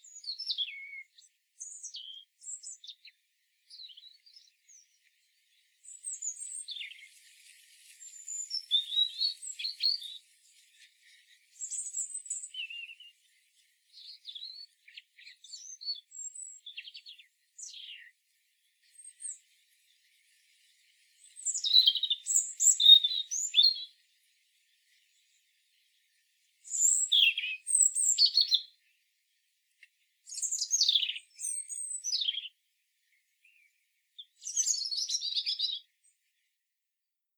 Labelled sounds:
European Robin (Erithacus rubecula)
- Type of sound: song